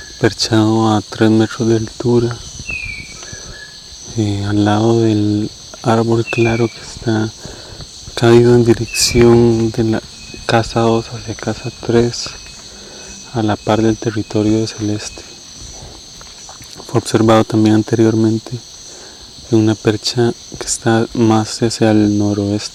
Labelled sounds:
Long-billed Hermit (Phaethornis longirostris)